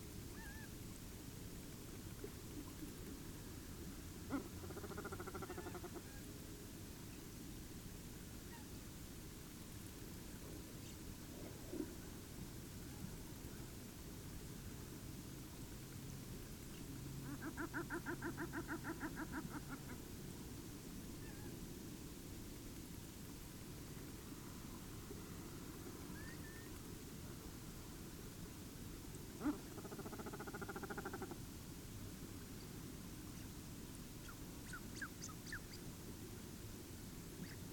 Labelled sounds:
Common Shelduck (Tadorna tadorna)
- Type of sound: call